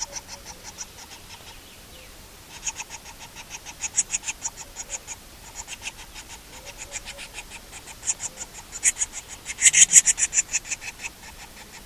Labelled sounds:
Middle Spotted Woodpecker (Dendrocoptes medius)
- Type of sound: begging call